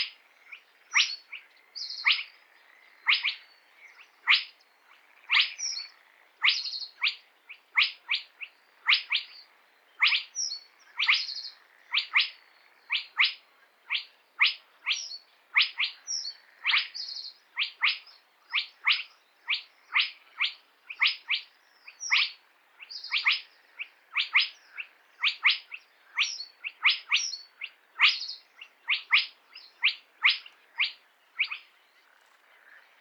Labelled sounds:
Spotted Crake (Porzana porzana)
- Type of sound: song